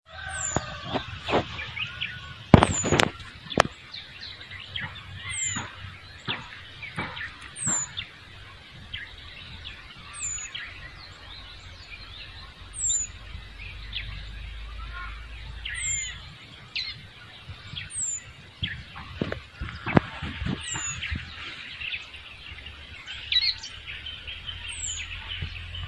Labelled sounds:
Pale Flycatcher (Melaenornis pallidus)
- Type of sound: call
- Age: adult
- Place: Mandegee farm, oloitoktok, Kenya
- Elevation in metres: 1500
- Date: 2020-11-16 10:07